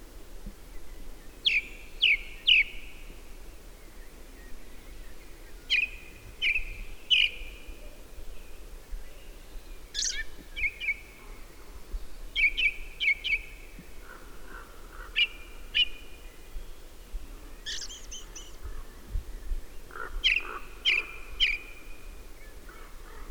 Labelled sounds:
Ring Ouzel (Turdus torquatus)
- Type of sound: song